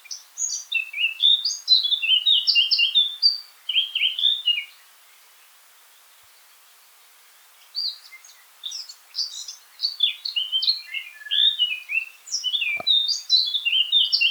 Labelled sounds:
Eurasian Blackcap (Sylvia atricapilla)
- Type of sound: song